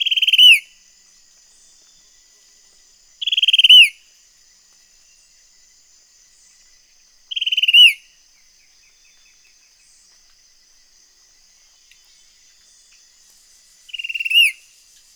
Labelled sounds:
Spot-winged Antshrike (Pygiptila stellaris)
- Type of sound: song